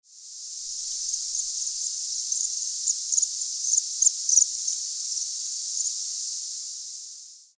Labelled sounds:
White-browed Ground Tyrant (Muscisaxicola albilora)
- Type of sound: song
- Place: PN Lanin, Neuquen, Argentina
- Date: 2002-01-20